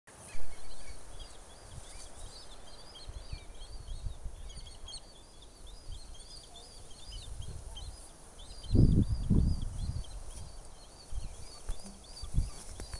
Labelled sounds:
Gull-billed Tern (Gelochelidon nilotica)
- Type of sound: call
- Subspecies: affinis
- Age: adult
- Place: Shanghai, Shanghai, China
- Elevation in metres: 0
- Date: 2022-09-03 13:15